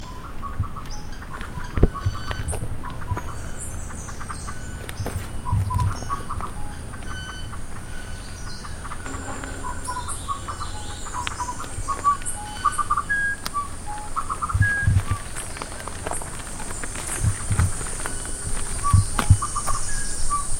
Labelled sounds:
Song Wren (Cyphorhinus phaeocephalus)
- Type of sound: song
- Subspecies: phaeocephalus
- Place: Reserva Buenaventura (eastern access track), Piñas, El Oro, Ecuador
- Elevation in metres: 750
- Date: 2020-02-11 11:53